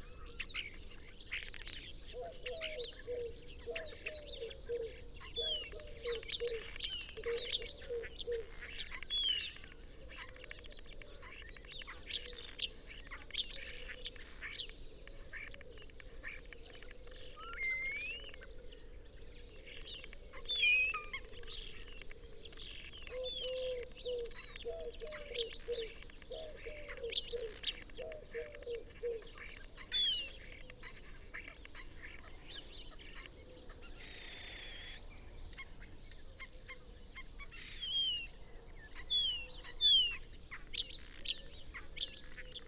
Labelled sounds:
Common Starling (Sturnus vulgaris)
- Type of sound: call